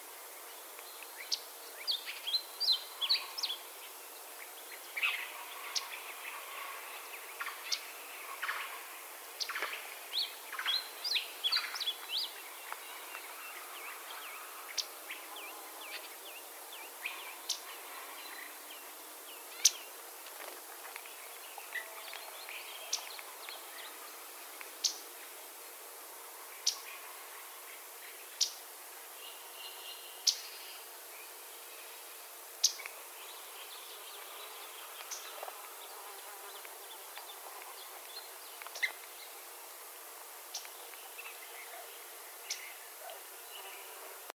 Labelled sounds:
Orange-breasted Bunting (Passerina leclancherii)